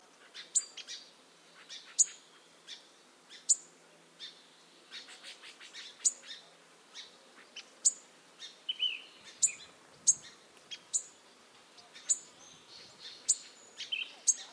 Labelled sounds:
Lucy's Warbler (Leiothlypis luciae)
- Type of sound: alarm call, call, song
- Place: Bill Williams River NWR, Arizona, United States
- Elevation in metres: 150
- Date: 2013-03-22 08:30
- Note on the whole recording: Long series of calls unbroken until male begins singing at 1:06 (blending with the rattle of a Ladder-backed Woodpecker), after which a short series of alarm calls then song only